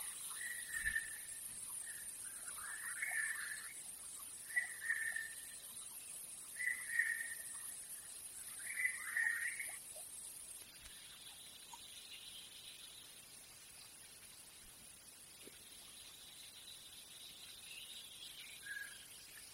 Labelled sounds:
Dark Hawk-Cuckoo (Hierococcyx bocki)
- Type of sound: call, song
- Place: Fraser's Hill, Pahang, Malaysia
- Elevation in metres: 1200
- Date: 2015-03-17 14:30